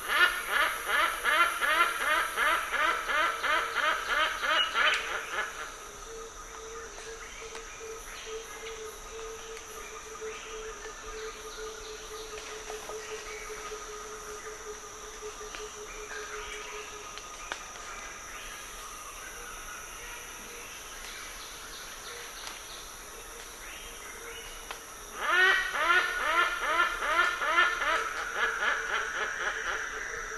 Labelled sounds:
Black-and-white-casqued Hornbill (Bycanistes subcylindricus)
- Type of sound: call